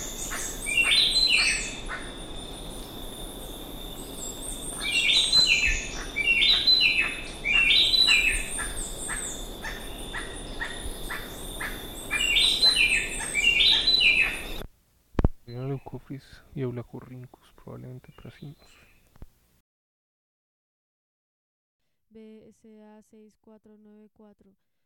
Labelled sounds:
Grey-breasted Wood Wren (Henicorhina leucophrys)